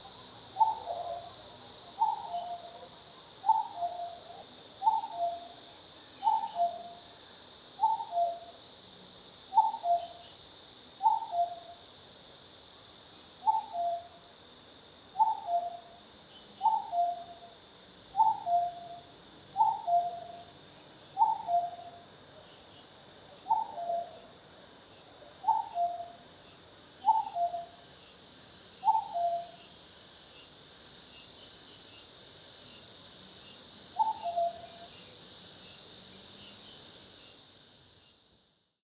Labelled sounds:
Common Cuckoo (Cuculus canorus)
- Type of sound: song